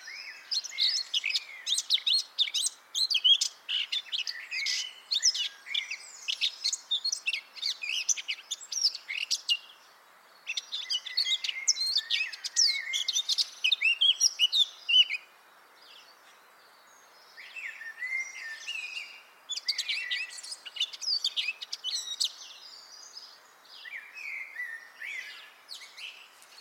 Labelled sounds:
Eurasian Blackcap (Sylvia atricapilla)
- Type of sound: song